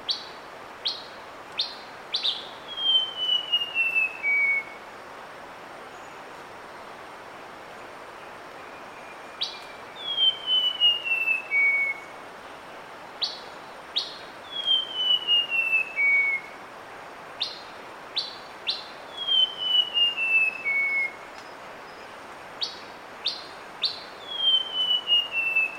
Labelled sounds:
Moustached Babbler (Malacopteron magnirostre)
- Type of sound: call